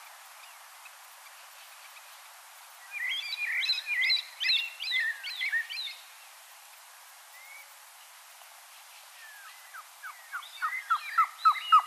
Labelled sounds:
Surucua Trogon (Trogon surrucura)
- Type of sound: song